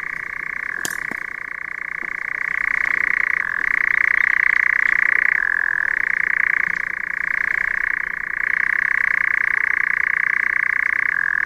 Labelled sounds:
European Nightjar (Caprimulgus europaeus)
- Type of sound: song